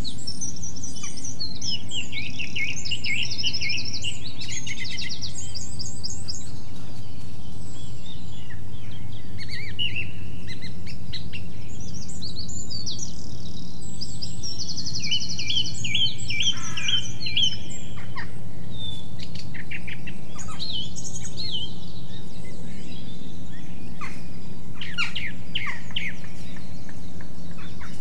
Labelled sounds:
Common Blackbird (Turdus merula)
- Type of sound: song